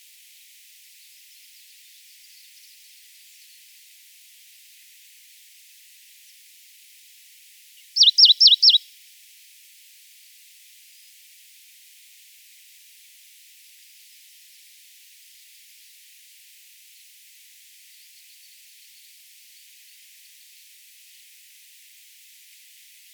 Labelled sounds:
Dusky Warbler (Phylloscopus fuscatus)
- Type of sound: song